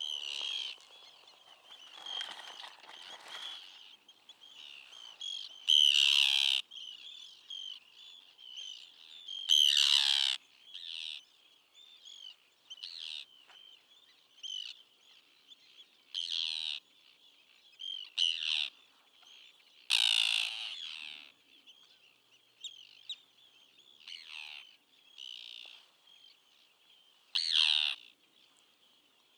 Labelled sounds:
Arctic Tern (Sterna paradisaea)